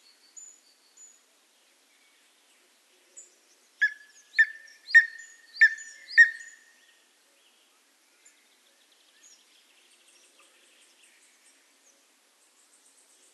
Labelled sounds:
Greater Spotted Eagle (Clanga clanga)
- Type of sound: call